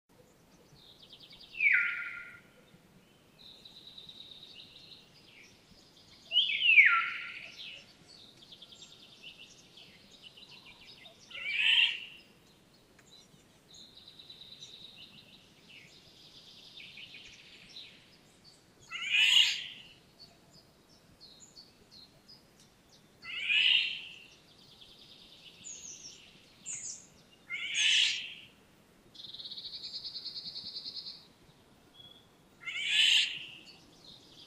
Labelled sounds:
Eurasian Golden Oriole (Oriolus oriolus)
- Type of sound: call, song
- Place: Oder-Spree (near Tauche), Brandenburg, Germany
- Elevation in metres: 60
- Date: 2018-06-09 05:05